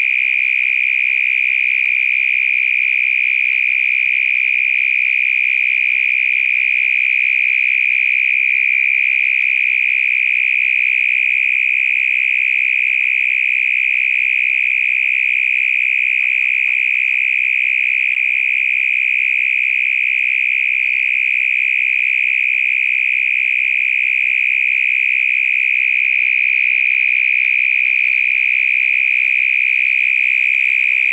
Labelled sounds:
African mole cricket (Gryllotalpa africana)
- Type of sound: calling song